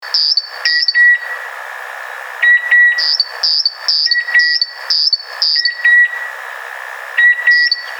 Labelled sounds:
Russet Bush Warbler (Locustella mandelli)
- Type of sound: song
- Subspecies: melanorhyncha
- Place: Emei Feng summit, China
- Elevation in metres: 1500
- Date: 2019-05-18 18:40